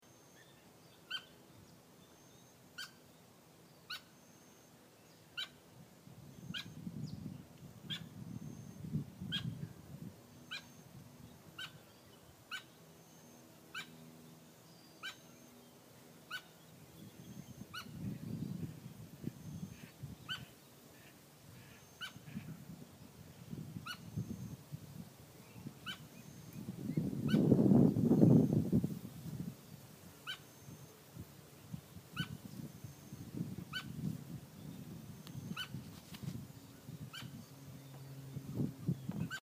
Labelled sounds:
Spotless Crake (Zapornia tabuensis)
- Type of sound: alarm call
- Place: Herdsman, Western Australia, Australia
- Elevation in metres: 10
- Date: 2013-03-30 9:00
- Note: Bird responded to XC songs. Also gave rattle call (unrecorded)